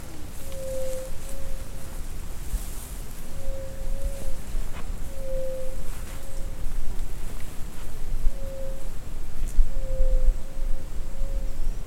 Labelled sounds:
Grey-fronted Dove (Leptotila rufaxilla)
- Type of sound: song
- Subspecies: pallidipectus
- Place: San Martín, Meta, Colombia
- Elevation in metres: 170
- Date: 2018-11-21 08:35